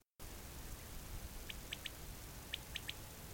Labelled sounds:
Common Quail (Coturnix coturnix)
- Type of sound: song
- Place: Viadana, Provincia di Mantova, Lombardia, Italy
- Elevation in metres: 20
- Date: 2019-05-08 21:00